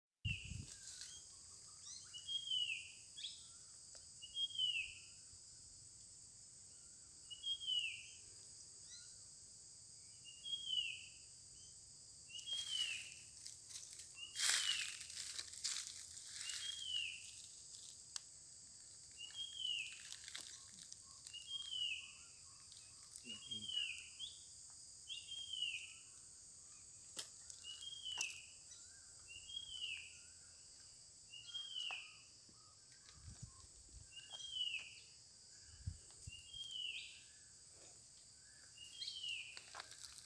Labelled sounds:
Puff-throated Babbler (Pellorneum ruficeps)
- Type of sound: call, song
- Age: adult
- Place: Purulia (near Sankupi), Medinipur Division, West Bengal, India
- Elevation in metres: 440
- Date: 2023-05-28 13:10
- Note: Highly vocal but very skulky. More than 3. One pair was seen mating for a brief second. Calling from dense shrubs